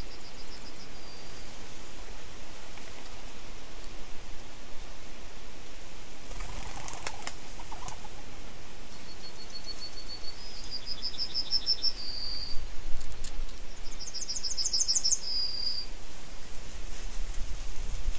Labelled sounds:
Yellowhammer (Emberiza citrinella)
- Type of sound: song